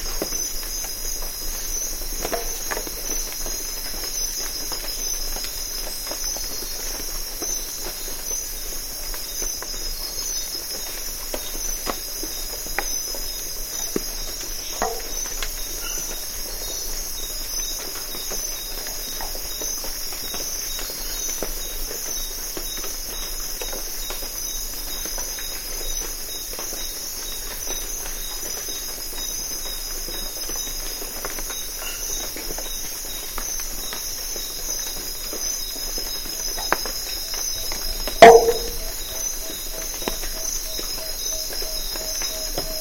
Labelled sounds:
Tawny-bellied Screech Owl (Megascops watsonii)
- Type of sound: song